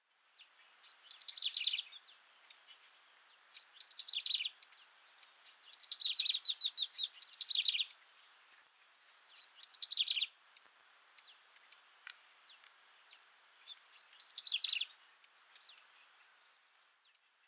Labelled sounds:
Yellow-bellied Prinia (Prinia flaviventris)
- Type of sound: song
- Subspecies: delacouri
- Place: Hat Don Chan, Vientiane Prefecture, Laos
- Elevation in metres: 160
- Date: 2020-03-26 08:00